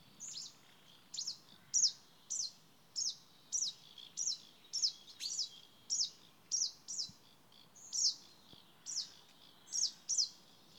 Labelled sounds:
Greenish Warbler (Phylloscopus trochiloides)
- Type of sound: call
- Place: Säterdalen, Dalarna, Sweden
- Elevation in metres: 140
- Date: 2014-06-09 05:12